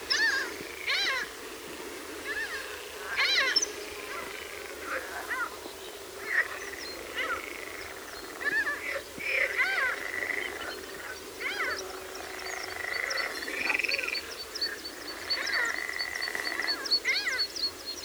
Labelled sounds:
Mediterranean Gull (Ichthyaetus melanocephalus)
- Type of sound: flight call